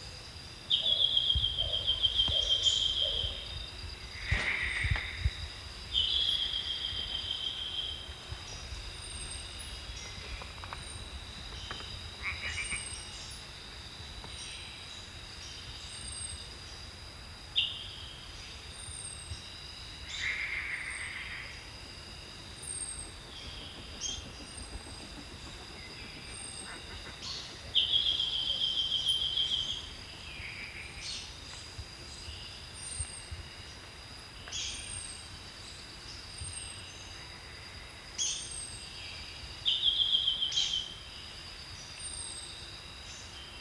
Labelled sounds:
Yellow-legged Thrush (Turdus flavipes)